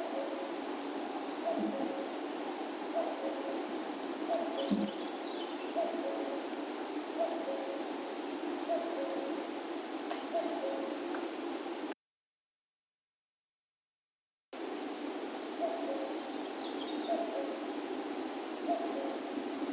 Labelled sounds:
Common Cuckoo (Cuculus canorus)
- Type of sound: song